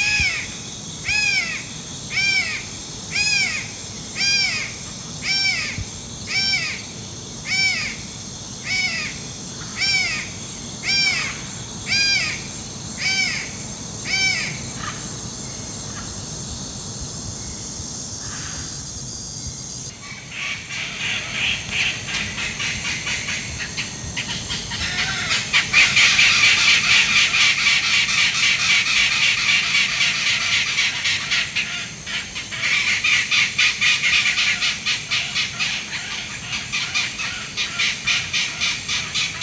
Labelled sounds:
Black Caracara (Daptrius ater)